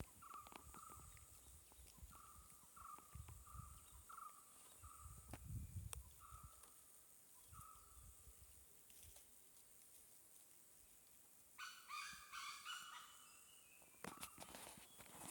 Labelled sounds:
Grey Junglefowl (Gallus sonneratii)
- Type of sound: call
- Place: Konni Forest, Pathanamthitta, Kerala, India
- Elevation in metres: 60
- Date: 2016-03-06 10:00